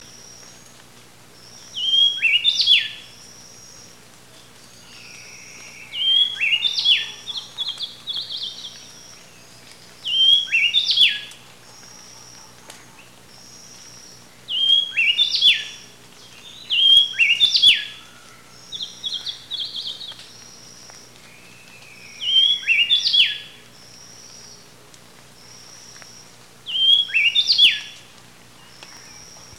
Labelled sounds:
Spot-breasted Wren (Pheugopedius maculipectus)
- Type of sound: song
- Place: Rancho Cielito, Tamaulipas 100 -, Mexico
- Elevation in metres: 1000
- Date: 2000-06-03 11:00